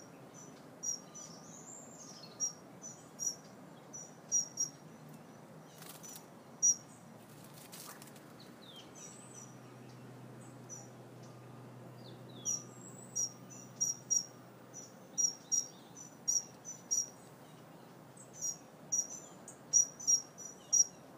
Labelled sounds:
Dunnock (Prunella modularis)
- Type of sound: call